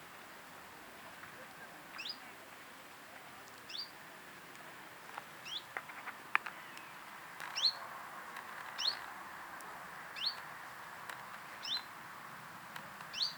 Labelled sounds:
Common Chiffchaff (Phylloscopus collybita)
- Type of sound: call
- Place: Graben, Wangen District, Bern, Switzerland
- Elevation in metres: 420
- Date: 2015-09-15 12:00